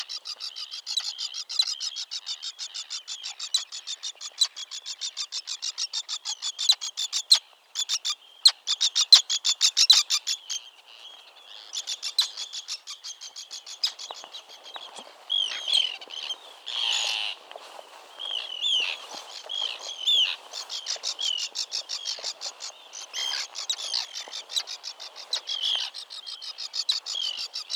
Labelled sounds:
Arctic Tern (Sterna paradisaea)
- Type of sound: alarm call, begging call, call, flight call
- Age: juvenile
- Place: Reykhólar, Westfjords Region, Iceland
- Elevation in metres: 10
- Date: 2018-07-18 23:30